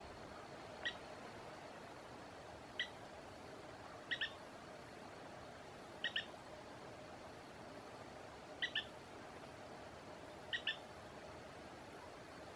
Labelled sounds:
Ecuadorian Rail (Rallus aequatorialis)
- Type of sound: call, song
- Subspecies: aequatorialis
- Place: Humedal Coorpoamazonia San Francisco, Putumayo, Colombia
- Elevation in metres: 2100
- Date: 2015-12-19 03:30